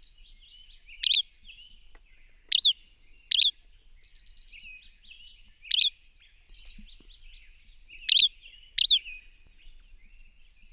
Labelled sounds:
Buff-breasted Flycatcher (Empidonax fulvifrons)
- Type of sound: dawn song